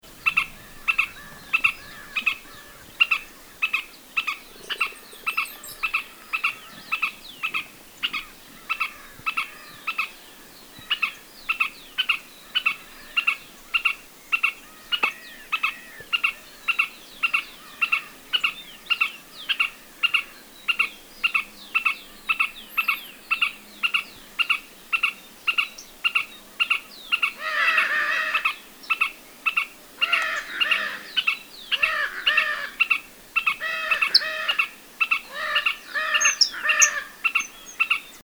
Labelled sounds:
Red-shouldered Spinetail (Synallaxis hellmayri)
- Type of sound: canto
- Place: Estação Biológica de Canudos, Canudos-BA, Bahia, Brazil
- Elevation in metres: 500
- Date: 2016-02-06 05:30
- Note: habitat:Mata Seca; recorder:Sony PCM-M10; microphone:Sennheiser ME-066; volume setting:6.; weather:Ensolarado